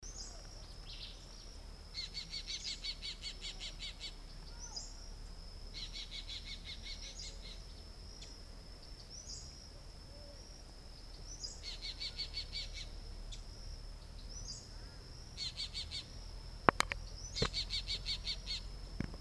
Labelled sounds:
Bushy-crested Jay (Cyanocorax melanocyaneus)
- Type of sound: song
- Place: El Tizatillo, near Tegucigalpa, Honduras
- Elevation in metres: 1300
- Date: 2015-10-31 14:30